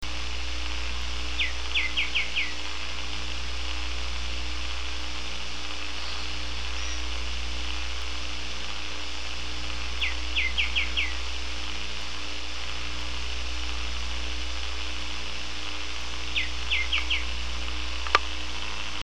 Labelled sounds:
White-winged Becard (Pachyramphus polychopterus)
- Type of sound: song
- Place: Praia do Gamela, Sirinhaém, Pernambuco, Brazil
- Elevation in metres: 0
- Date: 2006-02-27 6:00